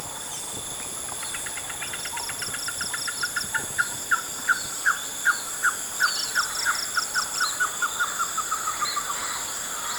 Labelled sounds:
Lesser Coucal (Centropus bengalensis)
- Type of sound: call
- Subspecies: javanensis
- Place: Sumatra, Kabupaten Pelalawan, Riau, Indonesia
- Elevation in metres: 10
- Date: 2019-06-08 18:00
- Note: 1khz HPF = -6dB Suspected individual previously seen. Vocalization sounds similar to XC377429